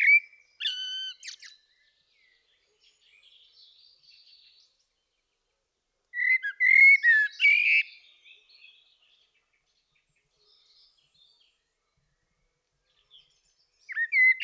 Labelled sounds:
Common Blackbird (Turdus merula)
- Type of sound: song